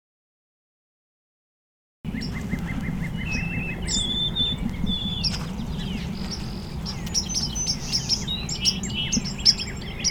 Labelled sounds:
White-throated Sparrow (Zonotrichia albicollis)
- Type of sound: call, song
- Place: Ridley Creek State Park, Delaware County, Pennsylvania, United States
- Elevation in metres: 110
- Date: 2017-04-02 06:00
- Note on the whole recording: singing & calling in shrubs adjacent to large field in the civil twilight Quite a good number of birds calling